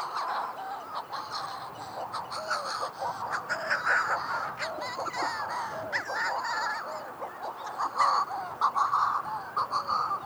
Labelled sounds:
Manx Shearwater (Puffinus puffinus)
- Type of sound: Night flight calling